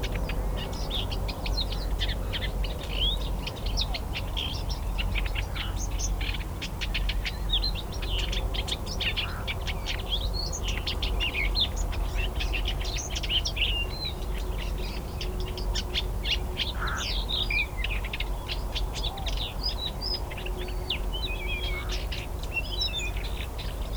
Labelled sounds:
Blyth's Reed Warbler (Acrocephalus dumetorum)
- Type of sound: song